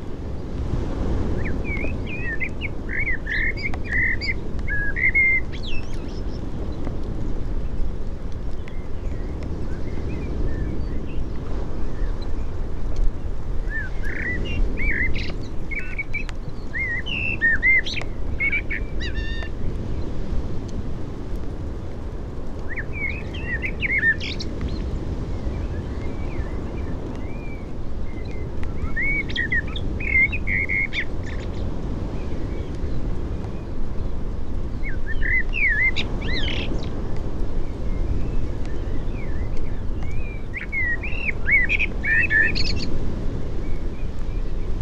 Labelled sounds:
Common Blackbird (Turdus merula)
- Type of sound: song